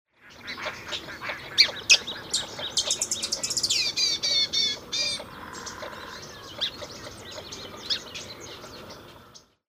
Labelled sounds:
Song Sparrow (Melospiza melodia)
- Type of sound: call
- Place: Otay Lakes, San Diego Co., California, United States
- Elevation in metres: 140
- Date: 2018-02-10 06:57